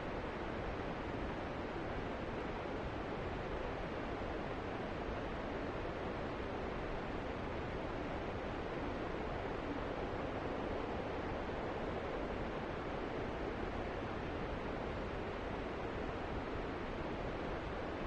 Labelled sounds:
Great Grey Owl (Strix nebulosa)
- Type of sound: song